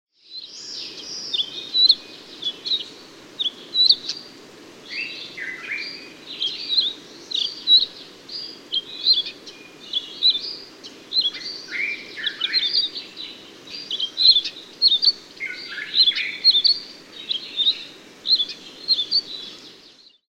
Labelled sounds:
Familiar Chat (Oenanthe familiaris)
- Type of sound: song
- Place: Mutinondo Wilderness area, Northern Province, Zambia
- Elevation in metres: 1500
- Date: 2016-09-12 07:00
- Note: Recorded at the foot of a stony hill. Bird not seen. Originally a mystery bird, ID by James Bradley